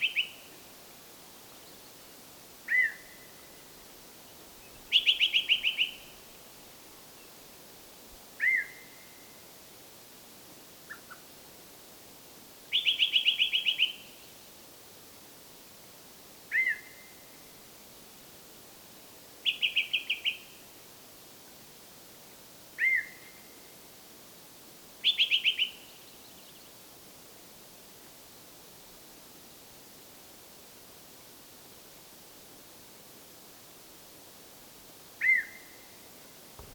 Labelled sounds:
Yellow-breasted Chat (Icteria virens)